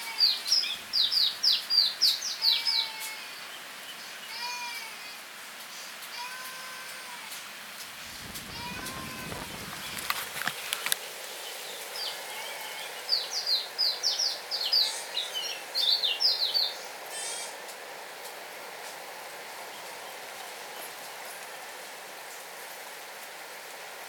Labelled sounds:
Vanuatu White-eye (Zosterops flavifrons)
- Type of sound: song